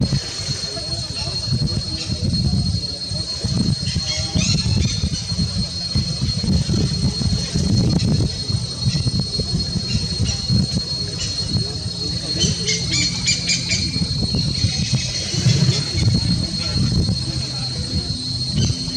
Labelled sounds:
Oriental Pied Hornbill (Anthracoceros albirostris)
- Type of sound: song
- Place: Island Yoga Retreat Center, Ko Yao Noi Island, Thailand
- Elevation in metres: 10
- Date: 2018-10-14 10:30
- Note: Edited recording